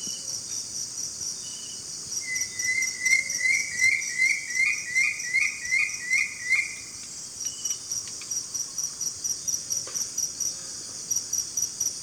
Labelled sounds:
Fulvous Antshrike (Frederickena fulva)
- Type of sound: song